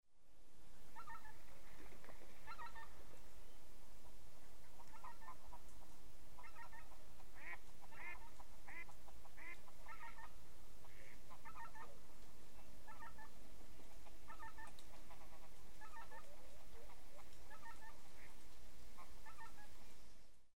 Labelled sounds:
Greater White-fronted Goose (Anser albifrons)
- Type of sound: call
- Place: Akcja Siemianowka Bird Ringing Station (near Siemianowka), Podlaskie Voivodeship, Poland
- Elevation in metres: 150
- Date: 2020-10-28 06:00